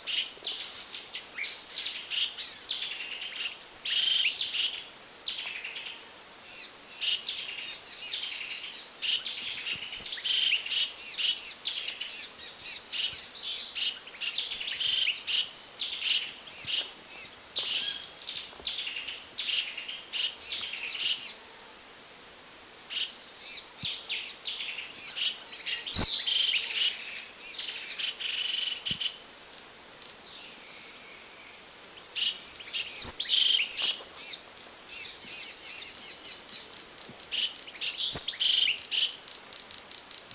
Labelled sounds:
Olive-backed Euphonia (Euphonia gouldi)
- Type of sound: song